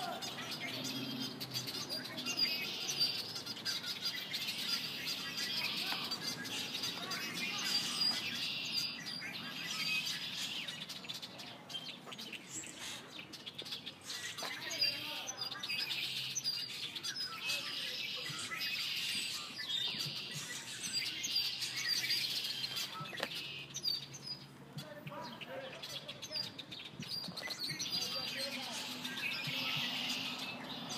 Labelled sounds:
Red-winged Blackbird (Agelaius phoeniceus)